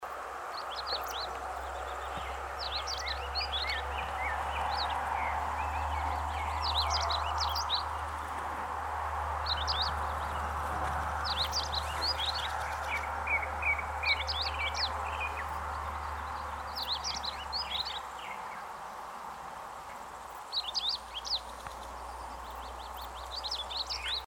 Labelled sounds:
Long-tailed Rosefinch (Carpodacus sibiricus)
- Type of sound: song
- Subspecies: ussuriensis
- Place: Jilin City, Jilin, China
- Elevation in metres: 500
- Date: 2023-06-23 16:30